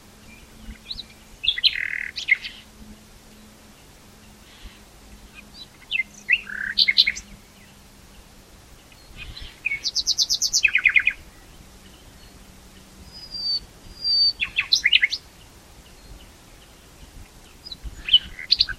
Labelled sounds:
Common Nightingale (Luscinia megarhynchos)
- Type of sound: song